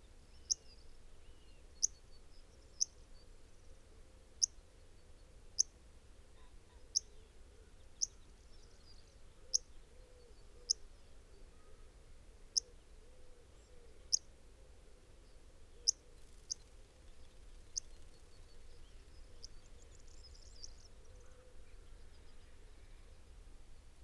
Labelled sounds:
Corn Bunting (Emberiza calandra)
- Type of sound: call